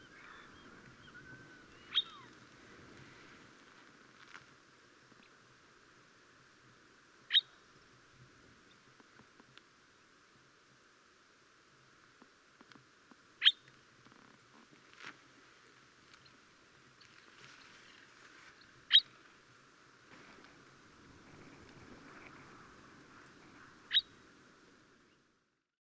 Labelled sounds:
Ornate Tinamou (Nothoprocta ornata)
- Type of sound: call